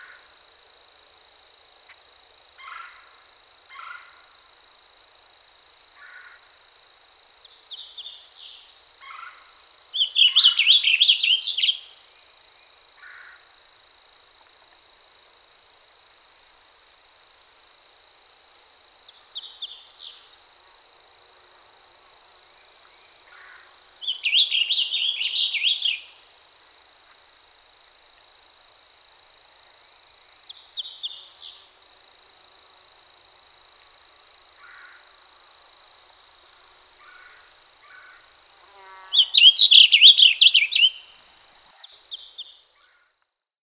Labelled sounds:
Blue Grosbeak (Passerina caerulea)
- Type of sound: song